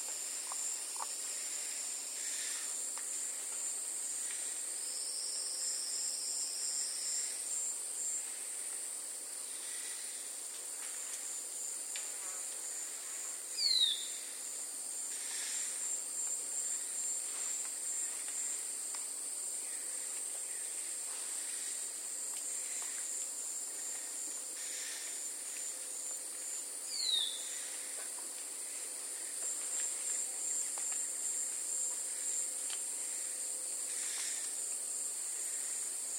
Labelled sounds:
Wire-tailed Manakin (Pipra filicauda)
- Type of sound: call